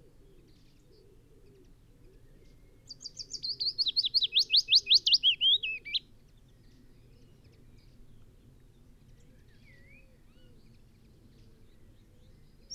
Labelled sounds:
Willow Warbler (Phylloscopus trochilus)
- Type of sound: song